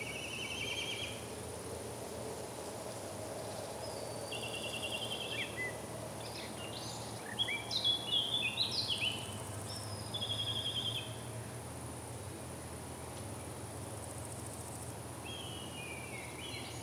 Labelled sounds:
Black Kite (Milvus migrans)
- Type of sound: call